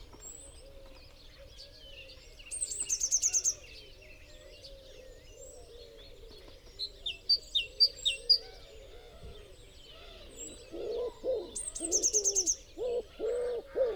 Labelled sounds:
Great Tit (Parus major)
- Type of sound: song